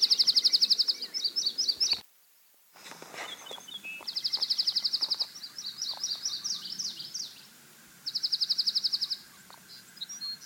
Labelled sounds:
Dark-eyed Junco (Junco hyemalis)
- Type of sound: song